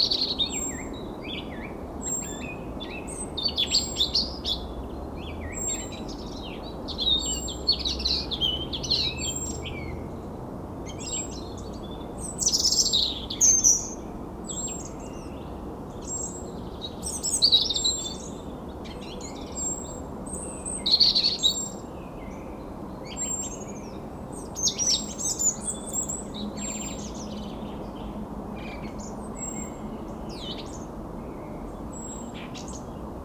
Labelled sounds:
European Robin (Erithacus rubecula)
- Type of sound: song